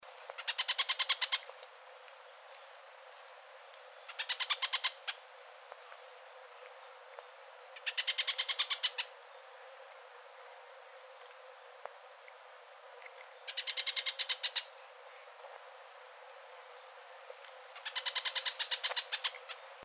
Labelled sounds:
Black-capped Antwren (Herpsilochmus atricapillus)
- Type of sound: song
- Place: Barão de Cocais, Minas Gerais State, Brazil
- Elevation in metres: 1
- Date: 2010-06-06 08:25
- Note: Male song